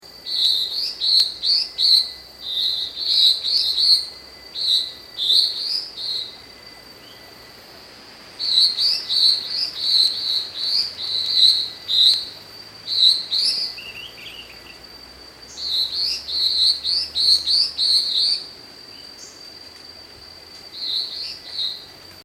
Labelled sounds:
Yellow-bellied Bulbul (Alophoixus phaeocephalus)
- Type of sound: call
- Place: Ban Bang Thieo, Khao Nor Chuchi, Krabi, Thailand
- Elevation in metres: 80
- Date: 2002-04-10